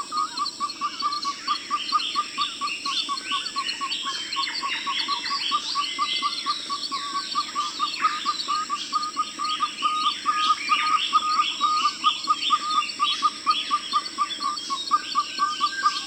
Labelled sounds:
Pale-vented Bush-hen (Amaurornis moluccana)
- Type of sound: call